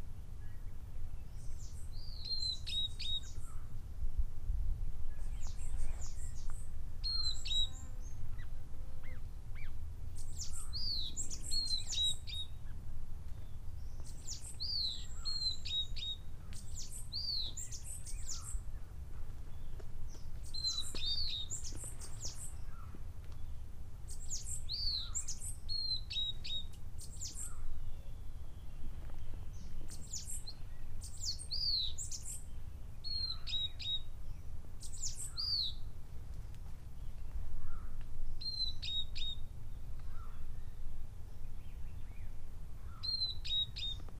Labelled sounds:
Southern Beardless Tyrannulet (Camptostoma obsoletum)
- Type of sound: song